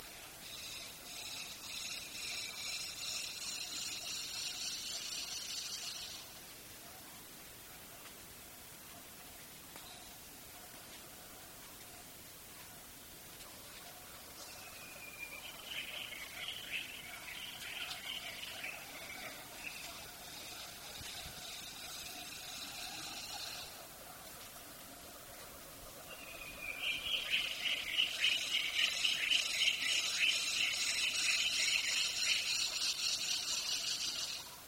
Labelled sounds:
Fire-tufted Barbet (Psilopogon pyrolophus)
- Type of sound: song
- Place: Mount Kerinci, West Sumatra, Sumatra, Indonesia
- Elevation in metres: 2100
- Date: 2015-02-25 09:30